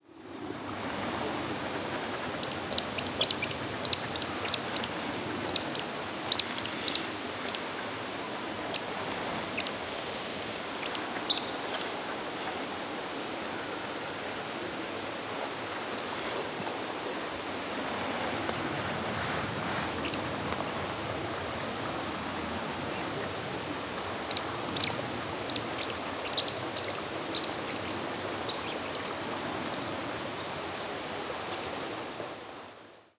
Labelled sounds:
Eurasian Woodcock (Scolopax rusticola)
- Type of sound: call, flight call
- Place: Väänikvere, Tartu Parish, Tartu maakond, Estonia
- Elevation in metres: 60
- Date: 2019-05-08 22:57